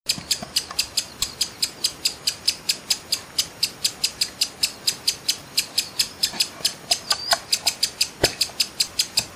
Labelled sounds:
Violet-capped Woodnymph (Thalurania glaucopis)
- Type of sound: song
- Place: RPPN Estação Veracel, Porto Seguro, Bahia, Brazil
- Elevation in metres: 90
- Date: 2017-07-24 09:54